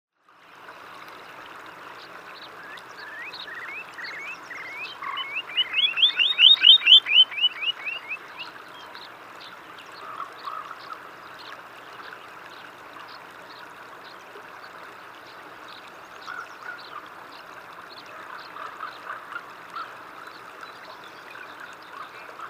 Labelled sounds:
Spotted Sandpiper (Actitis macularius)
- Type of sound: song
- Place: Libby Dam. Libby, Montana, United States
- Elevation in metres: 800
- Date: 2011-06-04 06:27